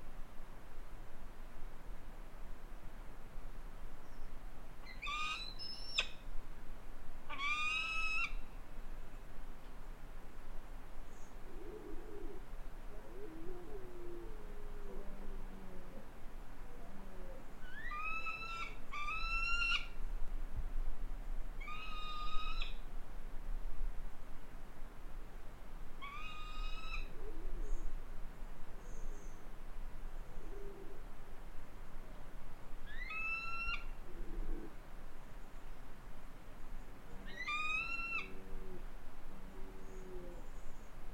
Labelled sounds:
Peregrine Falcon (Falco peregrinus)
- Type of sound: call